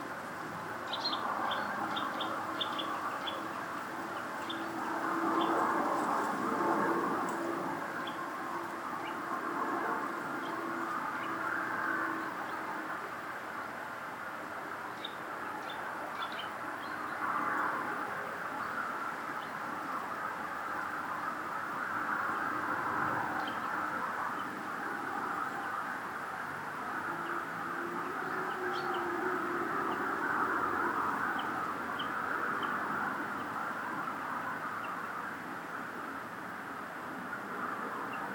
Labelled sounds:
Eurasian Nuthatch (Sitta europaea)
- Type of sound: call